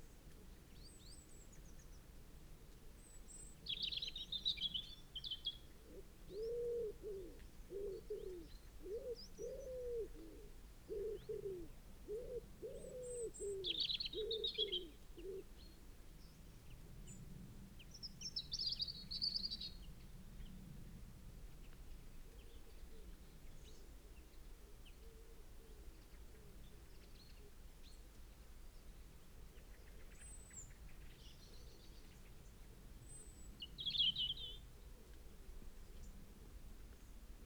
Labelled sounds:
European Robin (Erithacus rubecula)
- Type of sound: song